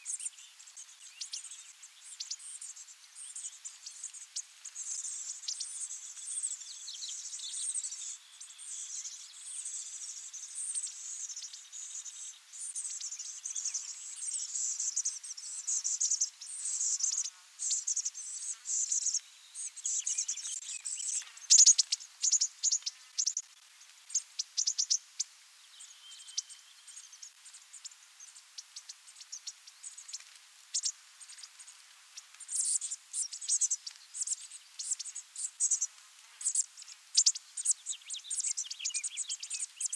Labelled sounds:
American Bushtit (Psaltriparus minimus)
- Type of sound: call